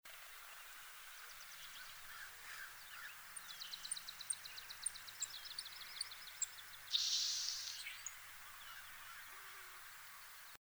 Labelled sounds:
Nelson's Sparrow (Ammospiza nelsoni)
- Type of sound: flight song, song
- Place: Mount Desert Island (near Southwest Harbor), Hancock County, Maine, United States
- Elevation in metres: 0
- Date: 2021-07-07 05:55